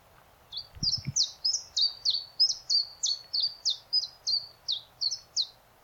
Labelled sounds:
Mountain Chiffchaff (Phylloscopus sindianus)
- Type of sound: song
- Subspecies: lorenzii
- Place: Stepantsminda, Mtskheta-Mtianeti, Georgia
- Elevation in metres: 1900
- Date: 2023-04-26 7:18
- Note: Some noise reduction applied